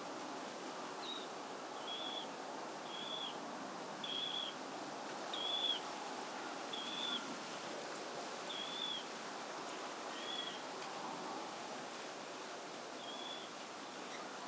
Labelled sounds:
Dunlin (Calidris alpina)
- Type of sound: call, flight call
- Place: Knott End-on-Sea, Fylde, Lancashire, England, United Kingdom
- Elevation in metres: 0
- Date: 2018-09-01 07:01